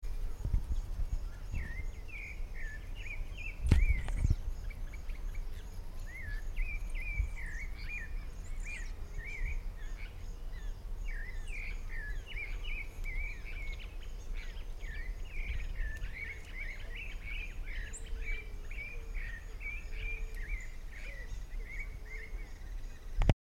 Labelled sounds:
Pale-breasted Thrush (Turdus leucomelas)
- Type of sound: song
- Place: Iporá, State of Goiás, Brazil
- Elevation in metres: 600
- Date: 2015-10-16 08:41
- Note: In the edge of dry forest next to altered cerrado and vereda at IF's school farm, in the company of Iago Bueno Magalhães